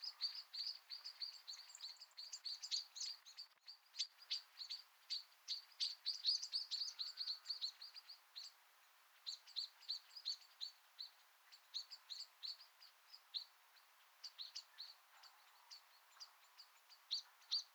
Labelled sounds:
Common Blackbird (Turdus merula)
- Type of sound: call